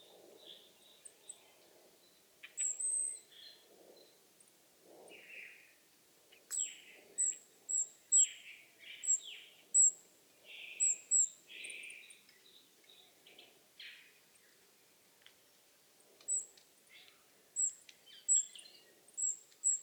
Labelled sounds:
Goldcrest (Regulus regulus)
- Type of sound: call